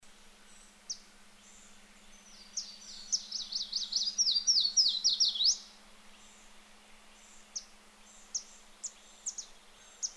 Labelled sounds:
Yellow-throated Warbler (Setophaga dominica)
- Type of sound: call, song
- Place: White Oak (near Newport), Carteret County, North Carolina, United States
- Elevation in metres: 10
- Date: 2022-04-10 06:27